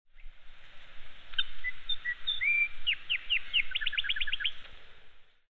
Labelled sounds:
Banded Wren (Thryophilus pleurostictus)
- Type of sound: song
- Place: Parque Deininger, La Libertad, El Salvador
- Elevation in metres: 130
- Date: 2012-12-15